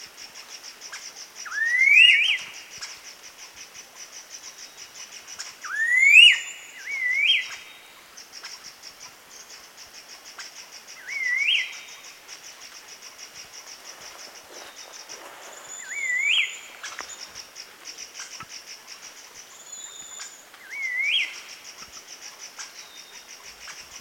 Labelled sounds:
Chestnut-crowned Laughingthrush (Trochalopteron erythrocephalum)
- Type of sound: song
- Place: below Lama Camp, India
- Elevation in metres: 2200
- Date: 2017-03-02 08:30
- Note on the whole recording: A few birds in forested gully below the camp